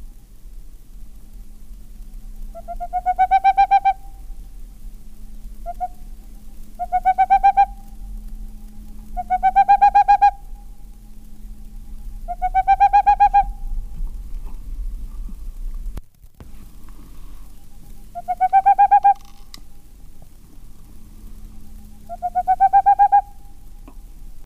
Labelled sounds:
Boreal Owl (Aegolius funereus)
- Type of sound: song